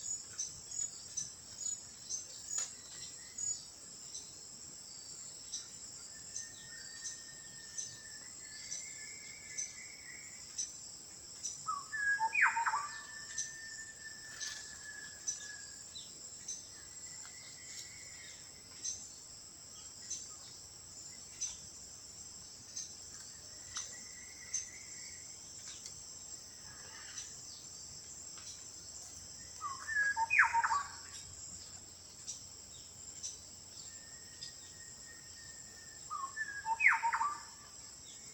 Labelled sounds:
Black-bellied Wren (Pheugopedius fasciatoventris)